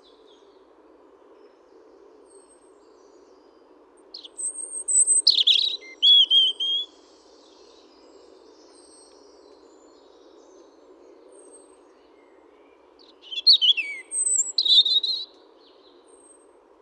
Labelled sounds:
European Robin (Erithacus rubecula)
- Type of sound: song